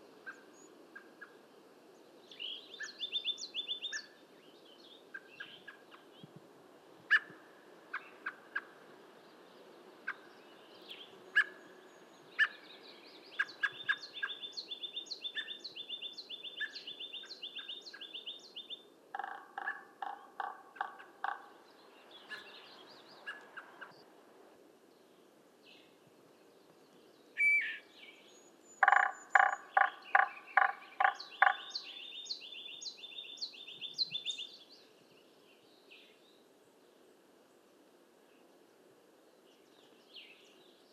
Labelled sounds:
Williamson's Sapsucker (Sphyrapicus thyroideus)